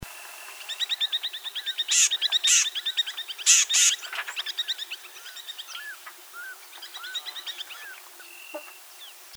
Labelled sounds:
Eastern Grey Woodpecker (Dendropicos spodocephalus)
- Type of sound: call
- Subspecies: rhodeogaster
- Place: Tarangire National Park, Manyara, Tanzania
- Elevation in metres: 1200
- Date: 2011-11-12 07:13
- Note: Habitat: dry woodland and savannah